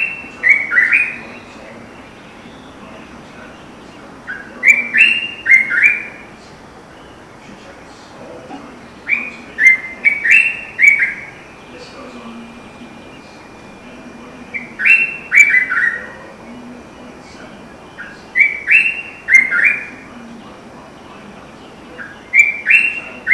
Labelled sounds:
Dark-capped Bulbul (Pycnonotus tricolor)
- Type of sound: song